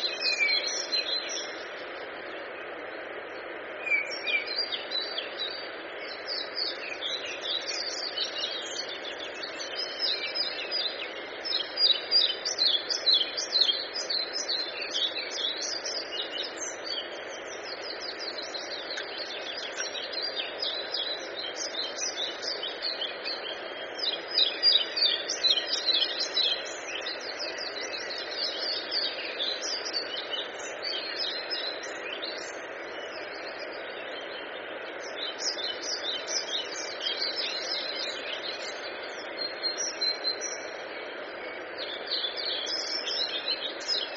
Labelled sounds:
European Pied Flycatcher (Ficedula hypoleuca)
- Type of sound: song